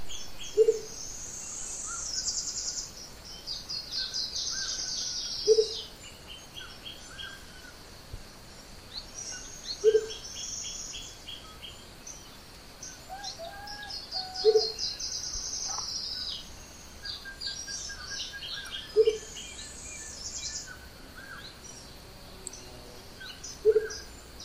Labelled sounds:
Andean Motmot (Momotus aequatorialis)
- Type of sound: song
- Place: Yanayacu Biol. Stat., Cosanga, Provincia de Napo, Ecuador
- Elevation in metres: 2100
- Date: 2009-11-08 06:00